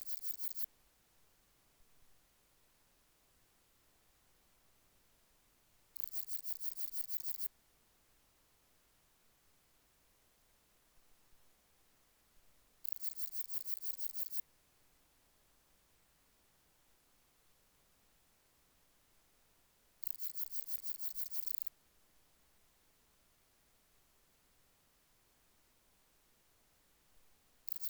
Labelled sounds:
Akarnanika Greek Bush-cricket (Parnassiana nigromarginata)
- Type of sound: calling song